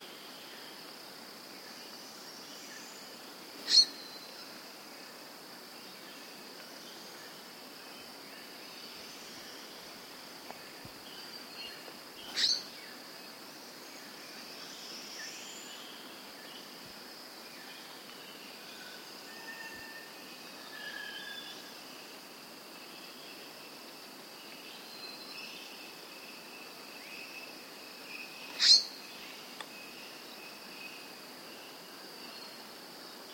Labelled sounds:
Buru Cuckooshrike (Coracina fortis)
- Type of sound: song
- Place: Buru; a few km from Danau Rana, Indonesia
- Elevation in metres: 1000
- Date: 1999-01-07
- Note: Previously published on AVoCet as AV4169. Certainty: slightly less than 100%. ID determined by: not specifically indicated; recordist normally sees birds recorded and indicates if any question. GPS: estimate from Google Earth. Habitat: at the edge of primary forest. the single nasal notes noise reduction